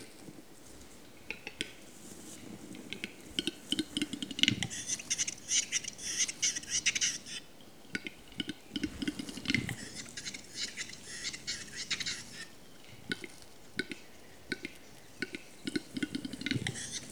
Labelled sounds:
Western Capercaillie (Tetrao urogallus)
- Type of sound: song